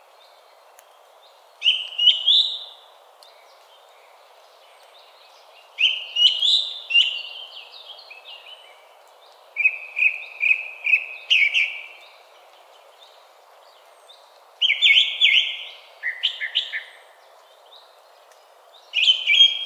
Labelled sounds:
Song Thrush (Turdus philomelos)
- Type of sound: song